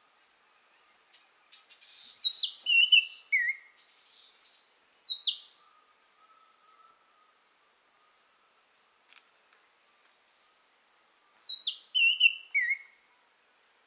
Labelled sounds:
Fawn-breasted Wren (Cantorchilus guarayanus)
- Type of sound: subsong